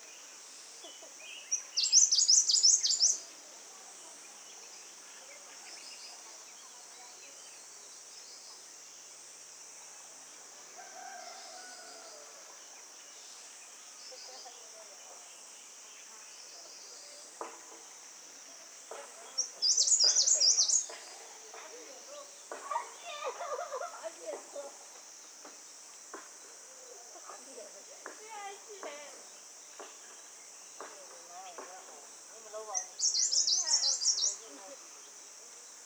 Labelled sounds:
Blyth's Leaf Warbler (Phylloscopus reguloides)
- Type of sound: song
- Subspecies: assamensis
- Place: Floral Breeze hotel area, Kanpetlet, Myanmar
- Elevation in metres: 1840
- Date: 2020-03-08 08:53
- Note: Seen as a Phylloscopus warbler